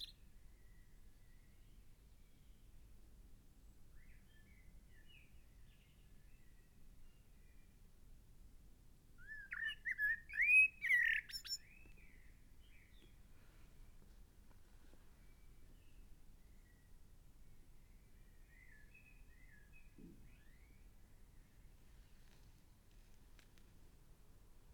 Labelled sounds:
Common Blackbird (Turdus merula)
- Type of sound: song